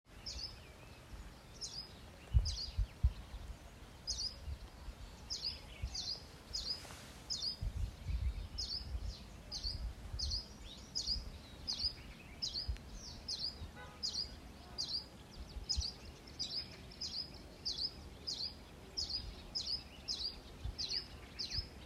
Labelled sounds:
Hume's Leaf Warbler (Phylloscopus humei)
- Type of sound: call
- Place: Shaxi Ancient Town, Dali, Yunnan, China
- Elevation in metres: 2100
- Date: 2022-04-24 7:54